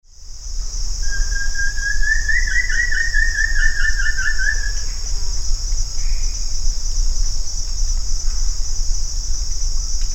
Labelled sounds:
Rufous-fronted Antthrush (Formicarius rufifrons)
- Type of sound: song
- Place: ARCC, Madre de Dios, Peru
- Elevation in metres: 150
- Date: 2009-07-27 16:20